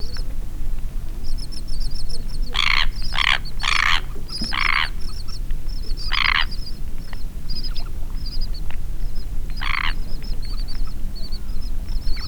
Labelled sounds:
Greater Crested Tern (Thalasseus bergii)
- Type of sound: call
- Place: Antsiranana Urban, Antsiranana Province, Madagascar
- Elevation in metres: 0
- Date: 2021-02-26 09:50